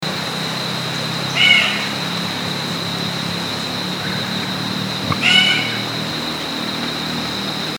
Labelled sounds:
Violet Crow (Corvus violaceus)
- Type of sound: call
- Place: Seram: Trans-Seram Highway, just below pass towards Ambon, Indonesia
- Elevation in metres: 1100
- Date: 2012-08-26 08:00
- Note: Several birds in the canopy, occasionally calling